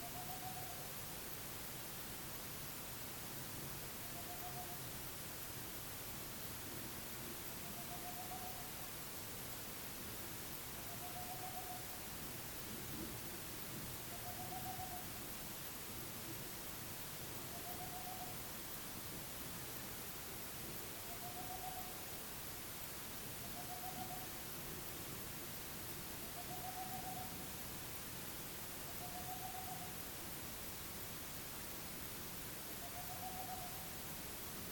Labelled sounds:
Boreal Owl (Aegolius funereus)
- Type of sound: song